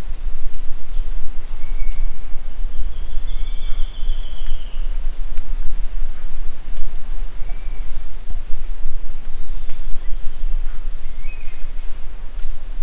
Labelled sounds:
Black Hawk-Eagle (Spizaetus tyrannus)
- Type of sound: song